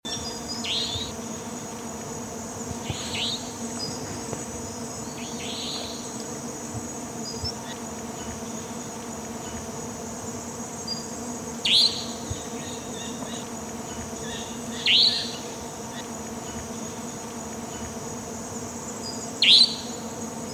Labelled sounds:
Savanna Nightjar (Caprimulgus affinis)
- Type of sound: flight call, song
- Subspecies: timorensis
- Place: Leti Moa Lakor, Maluku Barat Daya, Maluku, Indonesia
- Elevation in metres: 90
- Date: 2013-10-23 18:42